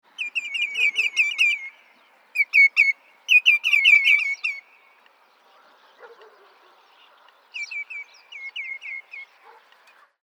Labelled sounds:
Common Greenshank (Tringa nebularia)
- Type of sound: call, flight call
- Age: adult
- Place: Gmina Urszulin, Powiat włodawski, lubelskie, Poland
- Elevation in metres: 170
- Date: 2020-05-03 13:00